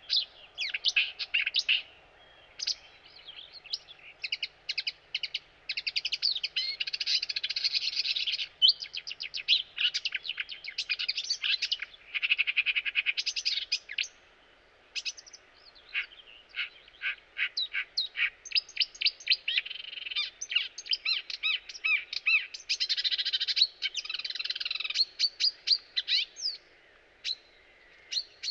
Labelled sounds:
Marsh Warbler (Acrocephalus palustris)
- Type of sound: song